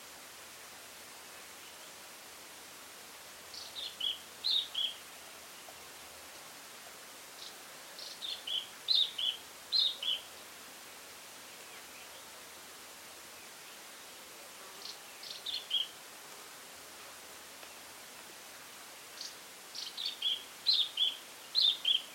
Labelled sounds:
Long-billed Crombec (Sylvietta rufescens)
- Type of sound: call